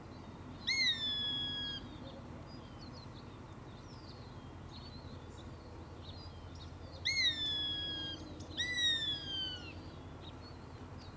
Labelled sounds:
Grey Hawk (Buteo plagiatus)
- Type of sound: song
- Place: Patagonia, Santa Cruz County, Arizona, United States
- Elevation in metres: 1200
- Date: 2015-09-08 06:45